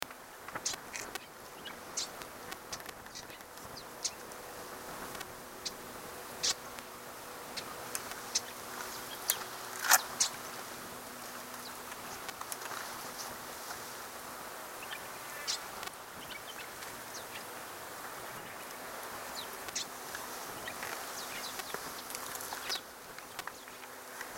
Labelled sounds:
Plain Leaf Warbler (Phylloscopus neglectus)
- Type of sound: call
- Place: Ras as Sawadi, Oman
- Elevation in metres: 30
- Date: 2015-10-20 14:47
- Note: Bird calling from small trees along the stairway up the island. Same individual as XC343450. Bright sunny day. Recorded with internal microphone of Edirol R09-HR